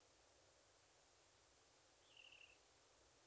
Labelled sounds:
Water Rail (Rallus aquaticus)
- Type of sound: nocturnal flight call
- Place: Arrondissement Brugge (near Brugge), West-Vlaanderen, Vlaams Gewest, Belgium
- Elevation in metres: 10
- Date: 2024-03-25 01:30